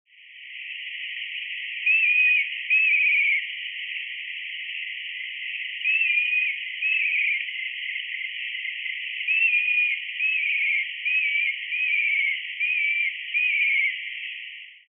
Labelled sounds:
Montane Nightjar (Caprimulgus poliocephalus)
- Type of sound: flight call, song
- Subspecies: poliocephalus
- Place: Saimo Hills View Resort, Tugen Hills, Kenya
- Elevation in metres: 1950
- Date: 2014-11-08 19:00